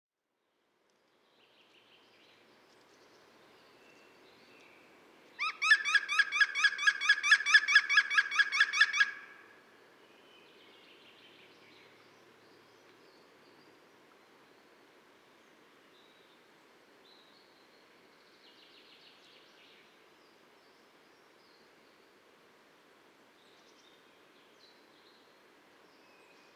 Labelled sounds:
European Green Woodpecker (Picus viridis)
- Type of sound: song
- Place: Hulta hage, Tiveden Västergötland, Sweden
- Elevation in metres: 160
- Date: 2016-04-10 11:20